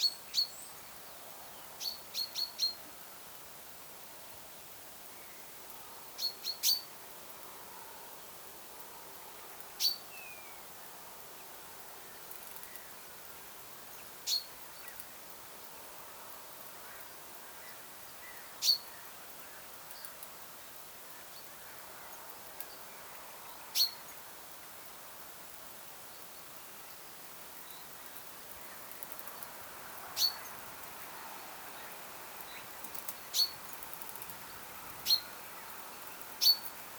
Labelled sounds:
Common Chaffinch (Fringilla coelebs)